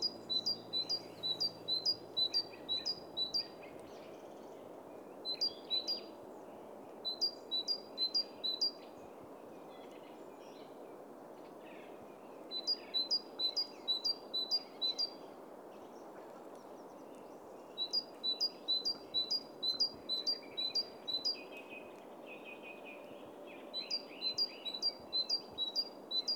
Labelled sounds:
Great Tit (Parus major)
- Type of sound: song